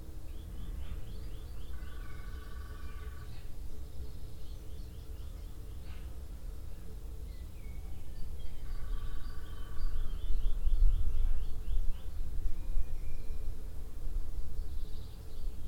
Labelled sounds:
Lesser Spotted Woodpecker (Dryobates minor)
- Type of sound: drumming